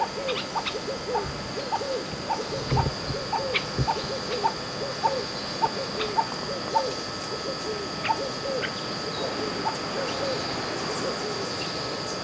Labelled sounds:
Spot-flanked Barbet (Tricholaema lacrymosa)
- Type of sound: song
- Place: West Kolwa (near Kisumu), Kisumu Central, Kisumu County, Kenya
- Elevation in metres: 1100
- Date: 2023-06-07 07:00